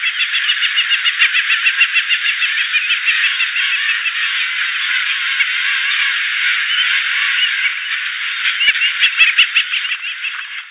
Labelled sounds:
Black-faced Sheathbill (Chionis minor)
- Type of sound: call
- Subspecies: crozettensis
- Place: Jardin Japonais, Possession Island, Crozet, France
- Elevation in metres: 15
- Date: 2005-01-29 09:30
- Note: Territorial calls around penguins colony